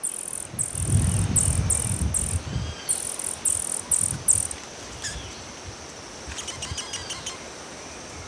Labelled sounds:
Gilded Sapphire (Hylocharis chrysura)
- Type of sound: call, song
- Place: Estancia Garay Cué, San Alfredo, Concepción, Paraguay
- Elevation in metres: 160
- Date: 2014-09-16 08:30